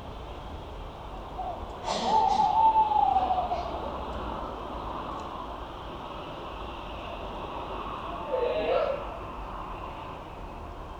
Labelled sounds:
Tawny Owl (Strix aluco)
- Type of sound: song